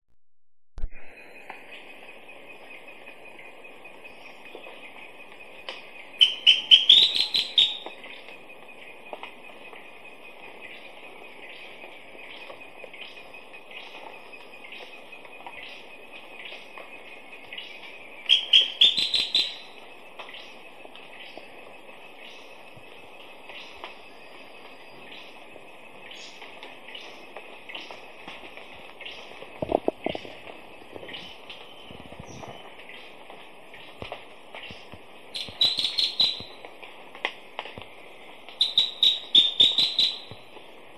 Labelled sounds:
Scale-crested Pygmy Tyrant (Lophotriccus pileatus)
- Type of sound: song
- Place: Fortuna Forest Reserve, Chiriquí, Panama
- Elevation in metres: 1400
- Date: 2008-03-15 10:00